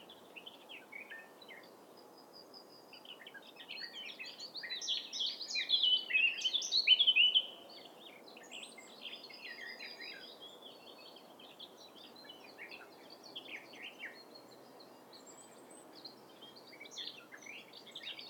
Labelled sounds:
Eurasian Blackcap (Sylvia atricapilla)
- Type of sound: song